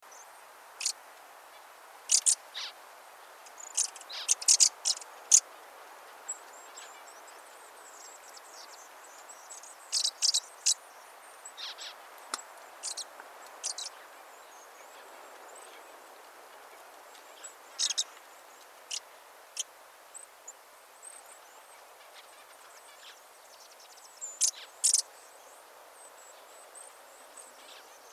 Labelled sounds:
Purple-backed Fairywren (Malurus assimilis)
- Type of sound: call
- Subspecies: assimilis
- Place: Austin Downs, WA, Australia
- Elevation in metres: 400
- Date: 2009-10-18